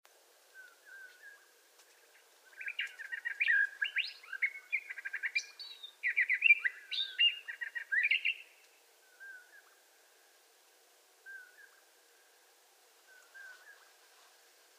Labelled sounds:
Curve-billed Thrasher (Toxostoma curvirostre)
- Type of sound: dawn song
- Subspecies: palmeri
- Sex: male
- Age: adult
- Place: Twin Peaks Campground, Organ Pipe Cactus N.M., Pima County, Arizona, United States
- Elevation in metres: 500
- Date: 2019-02-28 05:58
- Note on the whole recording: singing at dawn, half moon, about 50 minutes before sunrise; I missed the first two songs by a couple of minutes, then these widely spaced songs; messy at times (recorded from my sleeping bag); interval shortened at 3:54 by 15 minutes for more short, rich songs, and more traffic and camp noise; interval shortened at 6:45 by 24 seconds to remove partial annotation